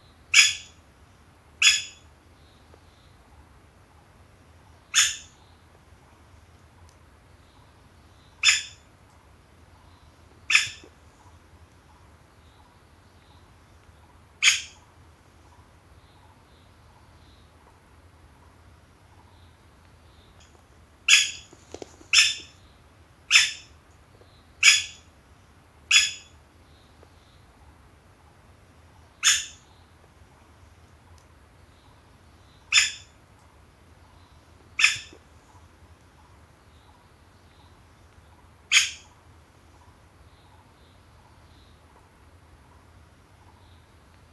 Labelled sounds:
Red-collared Woodpecker (Picus rabieri)
- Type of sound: call